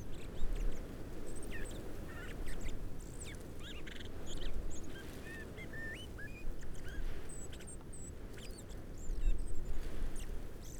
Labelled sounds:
Common Blackbird (Turdus merula)